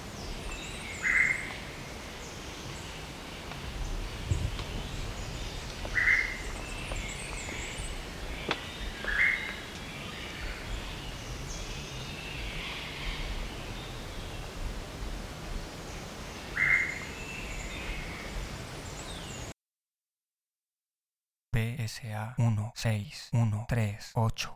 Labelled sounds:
Schwartz's Antthrush (Chamaeza turdina)
- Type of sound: call